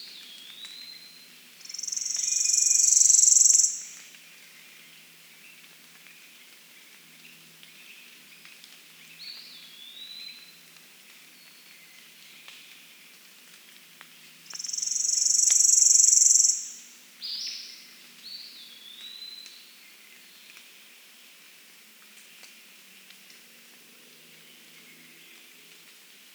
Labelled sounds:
Worm-eating Warbler (Helmitheros vermivorum)
- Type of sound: song